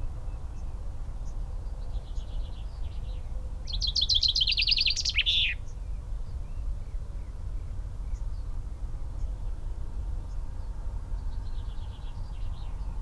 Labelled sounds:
Common Chaffinch (Fringilla coelebs)
- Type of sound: song